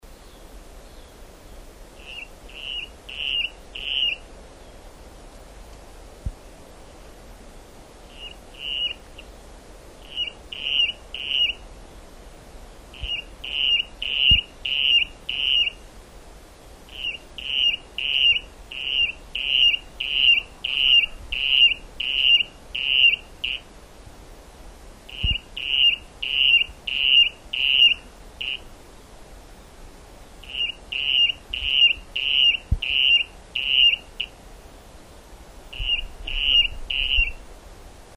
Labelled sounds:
Javan Bush Warbler (Locustella montis)
- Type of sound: song
- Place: Ijen, East Java, Indonesia
- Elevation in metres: 2100
- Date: 2009-11-13 06:20
- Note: Aka Javan Bush-Warbler